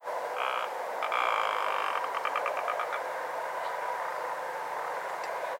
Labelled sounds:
Rock Ptarmigan (Lagopus muta)
- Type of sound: song
- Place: Karwendelbahn Bergstation (near Mittenwald), Upper Bavaria, Bavaria, Germany
- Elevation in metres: 2300
- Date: 2022-06-17 09:00
- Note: Vogel im Flug